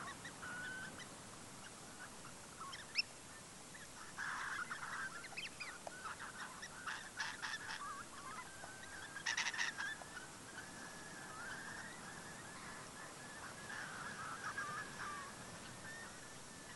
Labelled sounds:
Eurasian Whimbrel (Numenius phaeopus)
- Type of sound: chatter